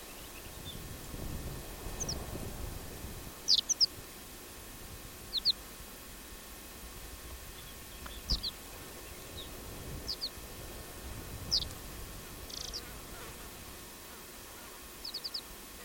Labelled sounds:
Asian Short-toed Lark (Alaudala cheleensis)
- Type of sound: song